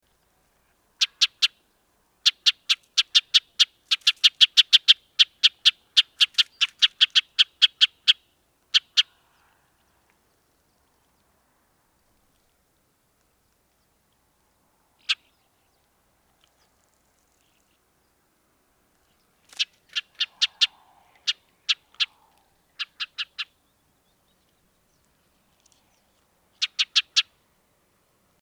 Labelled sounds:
Shining Sunbird (Cinnyris habessinicus)
- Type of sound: call
- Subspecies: habessinicus
- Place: Lake Beseka lava fields, Ethiopia
- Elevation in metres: 950
- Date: 2014-12-27 07:45
- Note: natural vocalization; calls from a male bird perched in a single, small tree at the edge of an extensive lava field